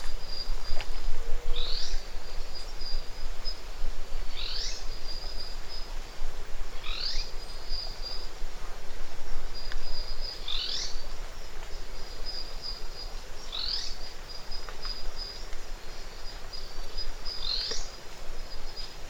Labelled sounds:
Happy Wren (Pheugopedius felix)
- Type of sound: call